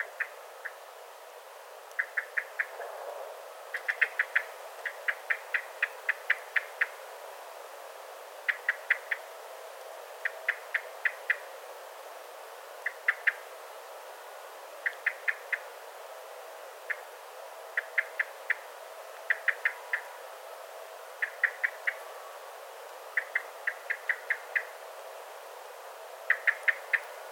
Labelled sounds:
Common Blackbird (Turdus merula)